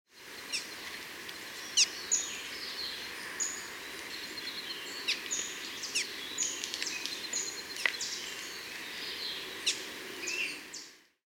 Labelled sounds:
White-shouldered Tanager (Loriotus luctuosus)
- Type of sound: call
- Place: Metropolitan Park, Panama city, Panama
- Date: 2015-03-08 06:00